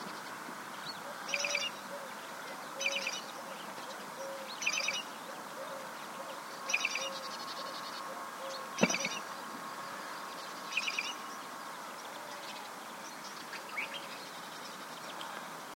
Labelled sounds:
Great Grey Shrike (Lanius excubitor)
- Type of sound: song